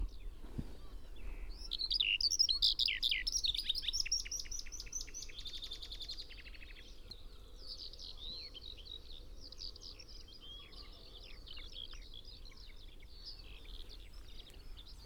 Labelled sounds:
Eurasian Skylark (Alauda arvensis)
- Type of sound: song
- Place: Ryedale District (near West Heslerton), North Yorkshire, England, United Kingdom
- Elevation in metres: 170
- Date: 2017-04-09 08:04